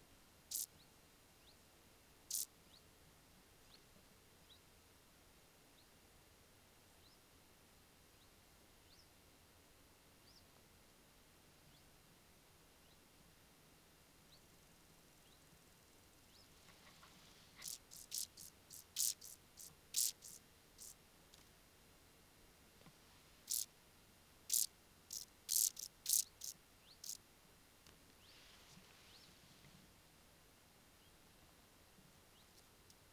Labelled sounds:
Field Grasshopper (Chorthippus brunneus)